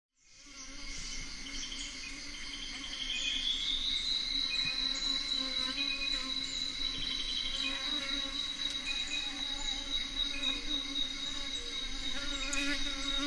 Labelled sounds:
Olive-green Camaroptera (Camaroptera chloronota)
- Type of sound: song
- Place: Atewa Range, Sagyimase, Ghana
- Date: 2022-03-11 12:30